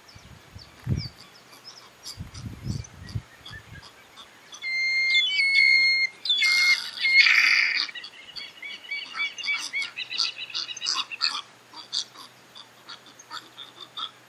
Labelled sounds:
Whistling Heron (Syrigma sibilatrix)